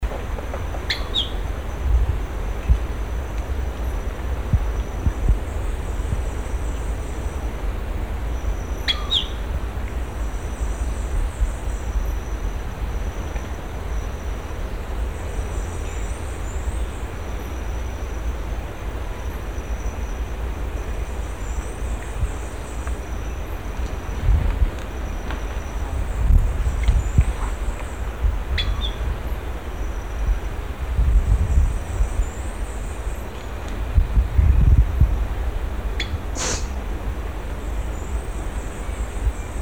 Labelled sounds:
Striolated Manakin (Machaeropterus striolatus)
- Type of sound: call
- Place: Estacion La Pradera (parte alta), Municipio Don Matias, Antioquia, Colombia
- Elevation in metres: 1550
- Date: 2000-06-19 10:50